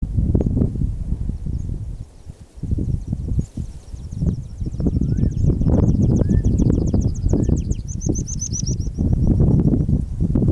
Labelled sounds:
Meadow Pipit (Anthus pratensis)
- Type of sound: call, song
- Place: Purovsky District, Yamalo-Nenets Autonomous Okrug, Russian Federation
- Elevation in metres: 80
- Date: 2018-06-05 15:30